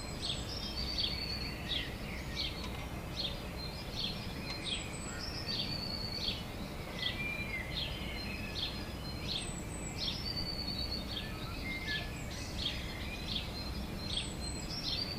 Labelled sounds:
Common Blackbird (Turdus merula)
- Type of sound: song